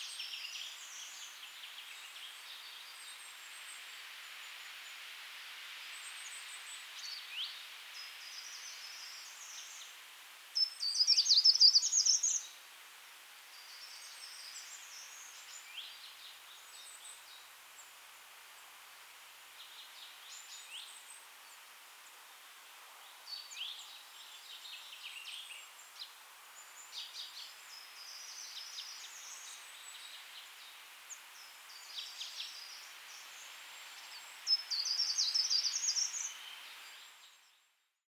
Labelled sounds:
Short-toed Treecreeper (Certhia brachydactyla)
- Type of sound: song